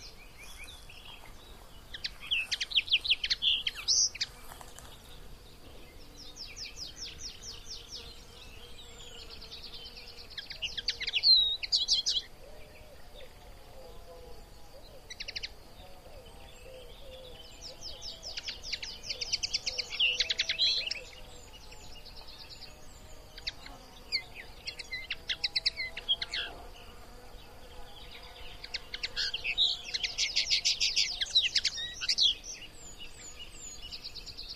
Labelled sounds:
Common Linnet (Linaria cannabina)
- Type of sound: song